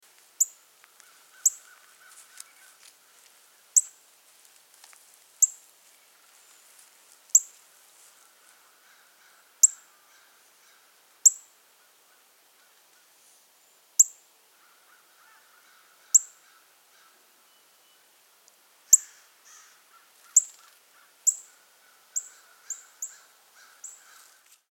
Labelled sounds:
Northern Cardinal (Cardinalis cardinalis)
- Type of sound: call
- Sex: male
- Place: Powderhorn Park, Minneapolis, Hennepin, Minnesota, United States
- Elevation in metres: 260
- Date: 2012-11-16 08:56
- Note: Male cardinal calling from the top of a small spruce tree in an urban park. Recording from about 5m. The bird flew away just before the end of the cut